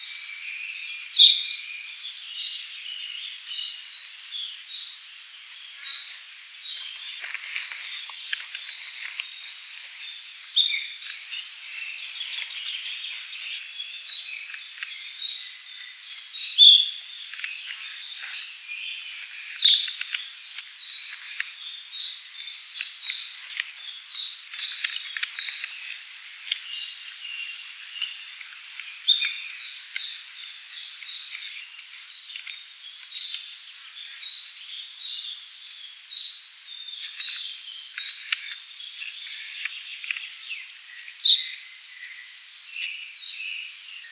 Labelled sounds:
Collared Flycatcher (Ficedula albicollis)
- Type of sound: song
- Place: Zommange, Moselle, Grand Est, France
- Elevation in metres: 240
- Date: 2017-06-04 17:00